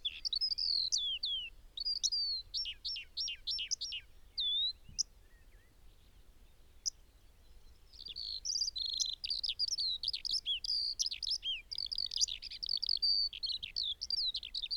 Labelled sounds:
Eurasian Skylark (Alauda arvensis)
- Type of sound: song